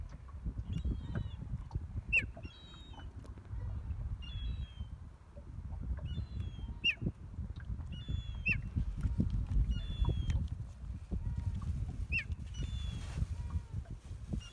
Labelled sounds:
Pomarine Jaeger (Stercorarius pomarinus)
- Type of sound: call
- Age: juvenile
- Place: Landsberg am Lech (near Dießen am Ammersee), Oberbayern, Bayern, Germany
- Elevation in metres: 550
- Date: 2019-10-27 15:00